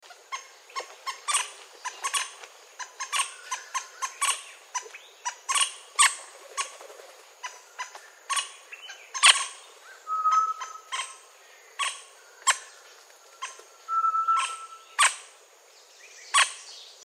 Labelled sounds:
Pale-billed Woodpecker (Campephilus guatemalensis)
- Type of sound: call
- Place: Santa Rosa National Park, Costa Rica
- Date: 2006-05-01